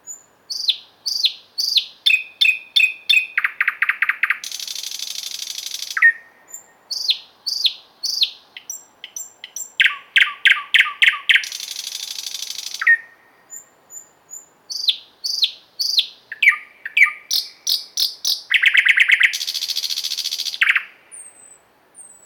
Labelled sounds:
Thrush Nightingale (Luscinia luscinia)
- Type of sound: song